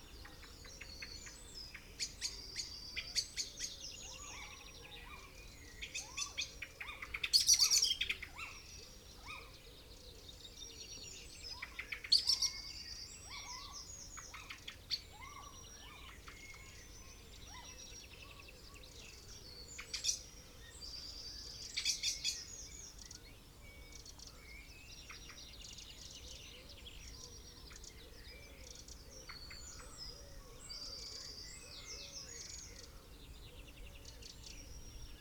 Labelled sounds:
Little Owl (Athene noctua)